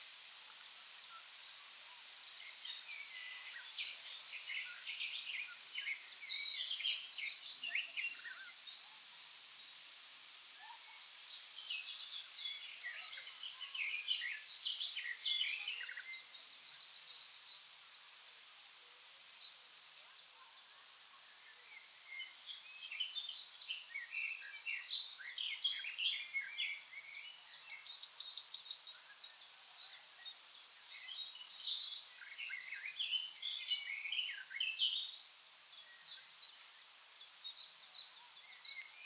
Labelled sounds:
Yellowhammer (Emberiza citrinella)
- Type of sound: song
- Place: Offenbach (near Rodgau), Darmstadt, Hessen, Germany
- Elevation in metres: 130
- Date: 2019-06-18 18:00
- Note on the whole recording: two Phylloscopus collybita singing